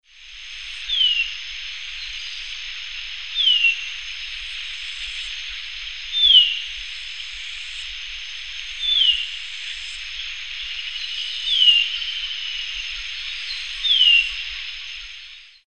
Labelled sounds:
Blue-naped Chlorophonia (Chlorophonia cyanea)
- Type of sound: song
- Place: PN Foz do Iguazu, Parana, Brazil
- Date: 2000-10-23